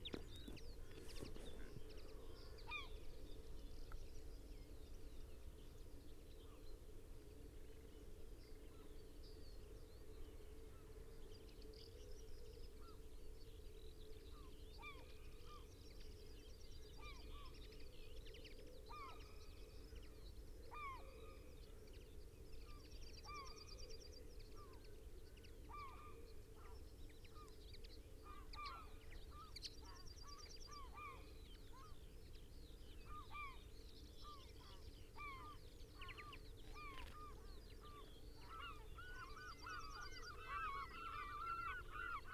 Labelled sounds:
European Herring Gull (Larus argentatus)
- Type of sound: call, flight call
- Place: Great Britain (near Helperthorpe), North Yorkshire, England, United Kingdom
- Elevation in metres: 80
- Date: 2019-07-15 06:07